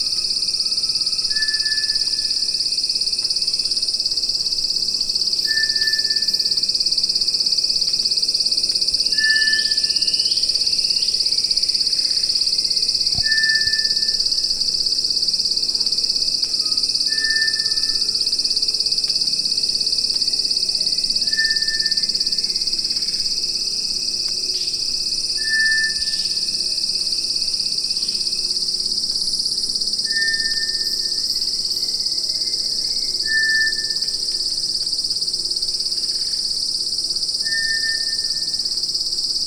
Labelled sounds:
Cinereous Tinamou (Crypturellus cinereus)
- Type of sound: song
- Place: Reserva Natural Palmarí, Río Javarí, Amazonas, Brazil., Brazil
- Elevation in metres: 80
- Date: 2024-02-23 16:30